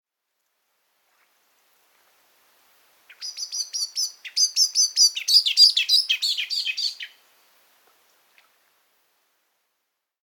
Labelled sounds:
Common Blackbird (Turdus merula)
- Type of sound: flight call
- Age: adult
- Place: Valle del Guadiato (near Villaviciosa de Córdoba), Córdoba, Andalucía, Spain
- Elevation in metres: 320
- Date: 2023-11-21
- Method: in the hand